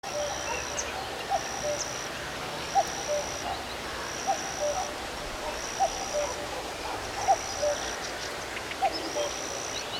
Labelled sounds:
Dianemobius csikii
- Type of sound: calling song
- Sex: male
- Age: adult
- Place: Sosnovka, Spassky District, Primorsky Krai, Russian Federation
- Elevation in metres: 70
- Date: 2015-05-22 19:30